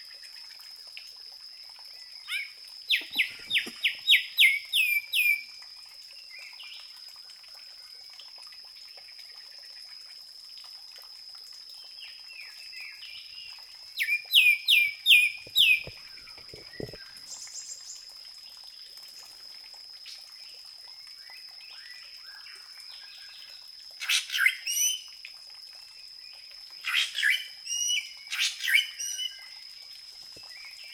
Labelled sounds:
Greater Racket-tailed Drongo (Dicrurus paradiseus)
- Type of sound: call